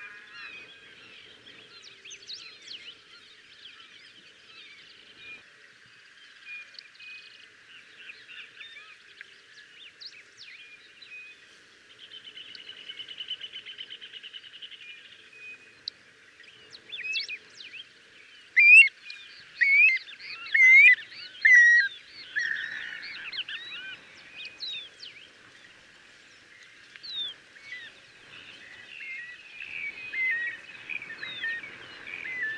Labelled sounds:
Guira Cuckoo (Guira guira)
- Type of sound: song